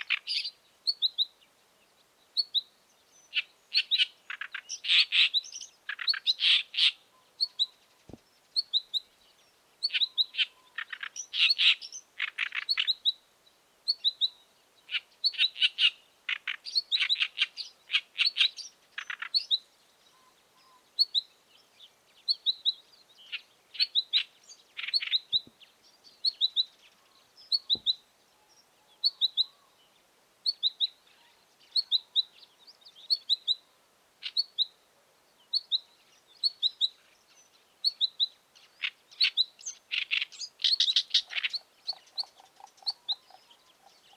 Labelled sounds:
Oriental Reed Warbler (Acrocephalus orientalis)
- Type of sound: song